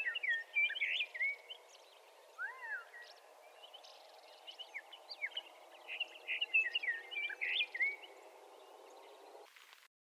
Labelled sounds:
Scott's Oriole (Icterus parisorum)
- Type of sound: dawn song